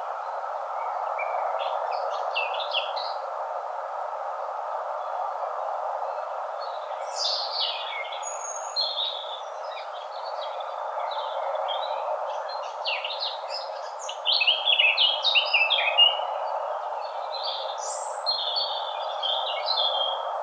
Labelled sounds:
European Robin (Erithacus rubecula)
- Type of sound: song